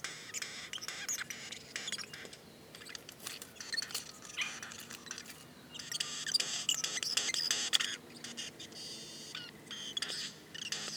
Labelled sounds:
Regent Bowerbird (Sericulus chrysocephalus)